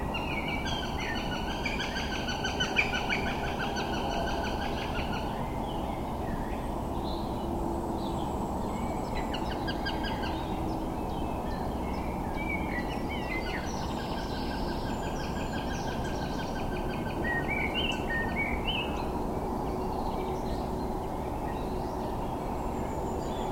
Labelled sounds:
Northern Goshawk (Accipiter gentilis)
- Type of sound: call
- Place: La Flotte, Charente-Maritime, Nouvelle-Aquitaine, France
- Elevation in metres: 20
- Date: 2015-03-18 05:30